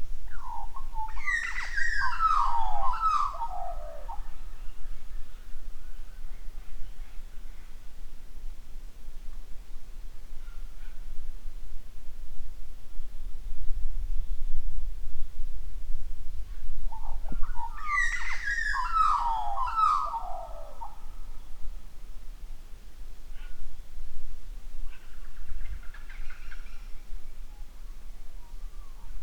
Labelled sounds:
Australian Magpie (Gymnorhina tibicen)